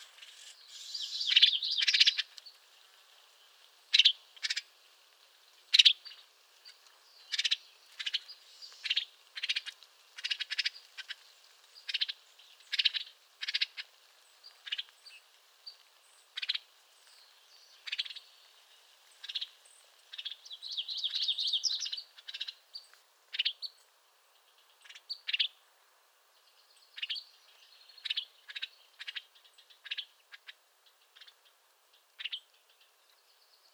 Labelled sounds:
Western Tanager (Piranga ludoviciana)
- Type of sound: alarm call